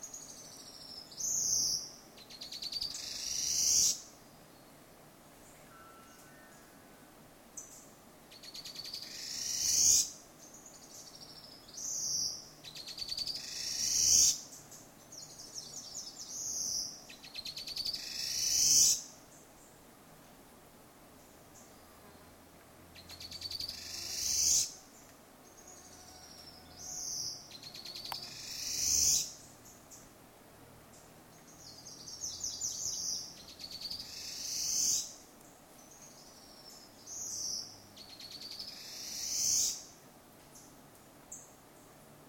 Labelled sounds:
Roraiman Warbler (Myiothlypis roraimae)
- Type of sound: song